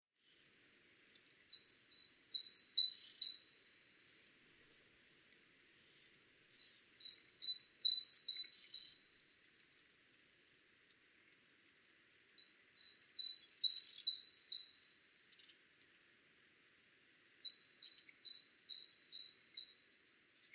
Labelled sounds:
Great Tit (Parus major)
- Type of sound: song
- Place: Ouwerkerk, Zeeland, Netherlands
- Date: 2008-02-16 12:35